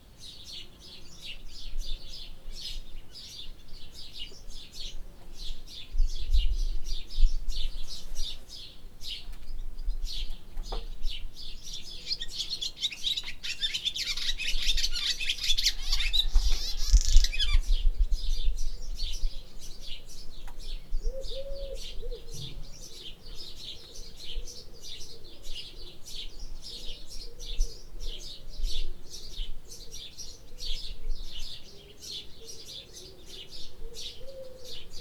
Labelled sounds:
Barn Swallow (Hirundo rustica)
- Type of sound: call